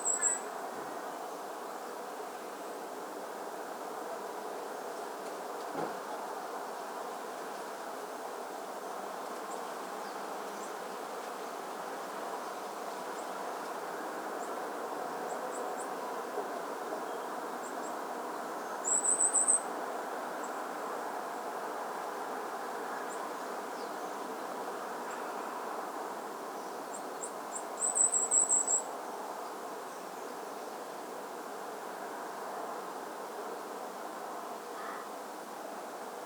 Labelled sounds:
Goldcrest (Regulus regulus)
- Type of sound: call